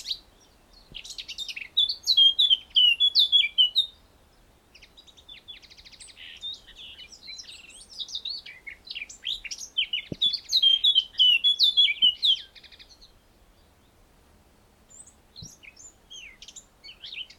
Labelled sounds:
Eurasian Blackcap (Sylvia atricapilla)
- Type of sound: song